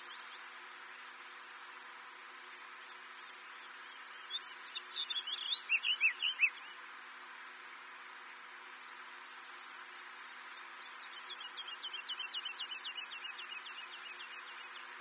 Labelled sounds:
Common Rock Thrush (Monticola saxatilis)
- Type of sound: song